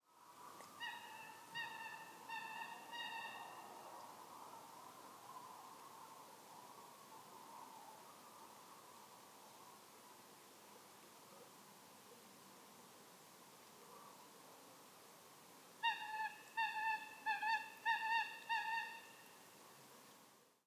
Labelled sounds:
Eurasian Coot (Fulica atra)
- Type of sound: nocturnal flight call
- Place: Gmina Urszulin (near Wólka Wytycka), Włodawa County, Lublin Voivodeship, Poland
- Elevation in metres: 170
- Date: 2024-03-22 02:30